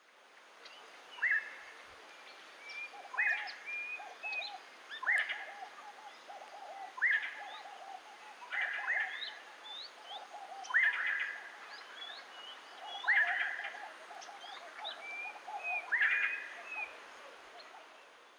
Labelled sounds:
Yellow-crowned Gonolek (Laniarius barbarus)
- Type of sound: song
- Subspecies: barbarus
- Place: Wassadou, Tambacounda, Senegal
- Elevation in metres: 10
- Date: 2018-06-16 19:00